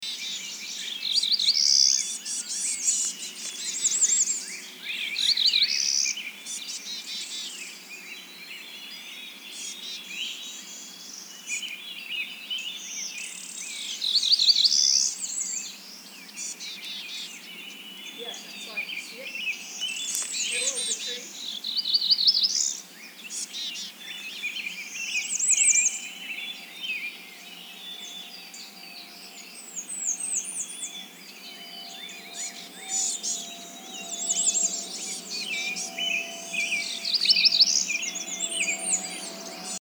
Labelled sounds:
Cerulean Warbler (Setophaga cerulea)
- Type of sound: song
- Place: Elsen's Hill, DuPage County, Illinois, United States
- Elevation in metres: 240
- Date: 2017-05-11 07:46